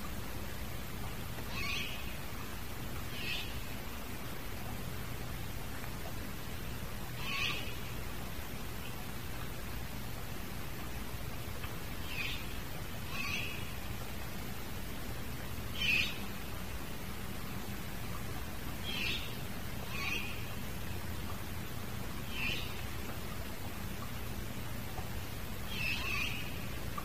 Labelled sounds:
Great Horned Owl (Bubo virginianus)
- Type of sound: call